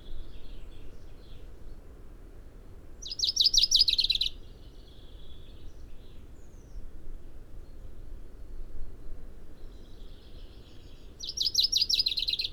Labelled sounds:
Common Chaffinch (Fringilla coelebs)
- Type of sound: song